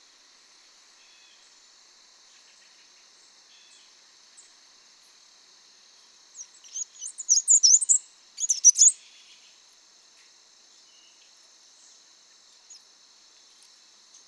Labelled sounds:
Black-and-white Warbler (Mniotilta varia)